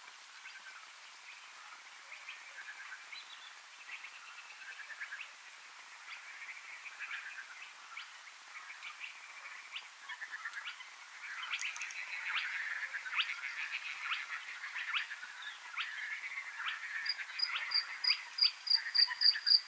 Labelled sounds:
Bluethroat (Luscinia svecica)
- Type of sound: song